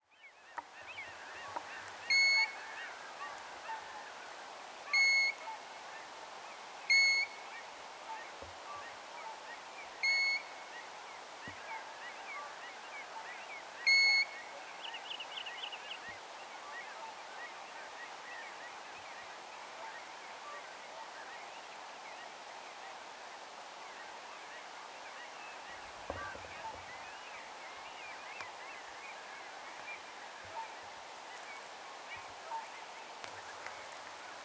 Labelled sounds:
European Golden Plover (Pluvialis apricaria)
- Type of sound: call
- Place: Tooma, Jõgeva Parish, Jõgeva County, Estonia
- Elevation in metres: 80
- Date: 2023-04-28 06:00